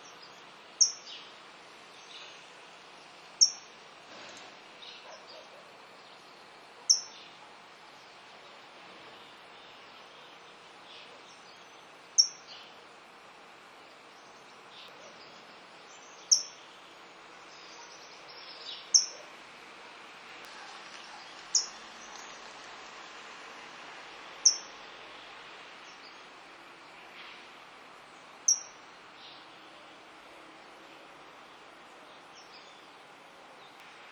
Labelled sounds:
Saffron Finch (Sicalis flaveola)
- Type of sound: call